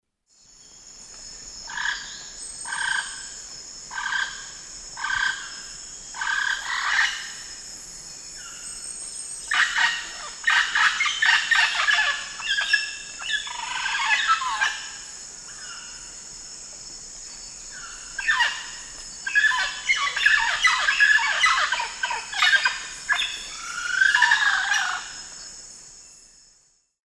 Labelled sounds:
Southern Mealy Amazon (Amazona farinosa)
- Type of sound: song, songs
- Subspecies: inornata
- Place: Esmeraldas: Agua Blanca, Río Chimbagal, Ecuador
- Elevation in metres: 90
- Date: 2001-05-20